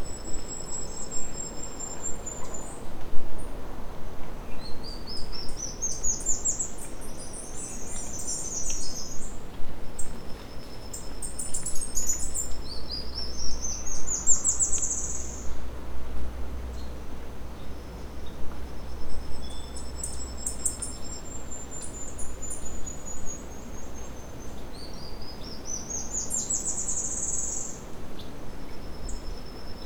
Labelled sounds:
Rufous-rumped Antwren (Euchrepomis callinota)
- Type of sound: song